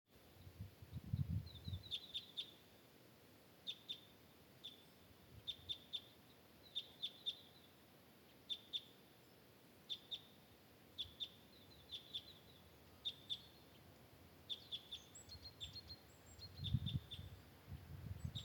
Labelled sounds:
Red Crossbill (Loxia curvirostra)
- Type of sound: song
- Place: Casali del Manco, Province of Cosenza, Calabria, Italy
- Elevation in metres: 1500
- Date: 2022-01-04 12:33